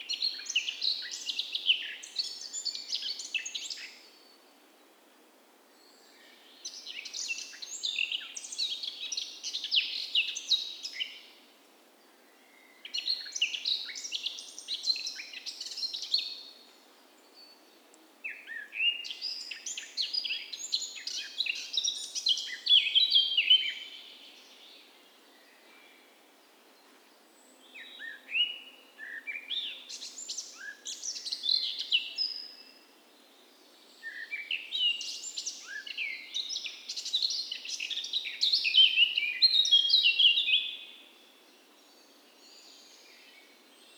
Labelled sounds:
Eurasian Blackcap (Sylvia atricapilla)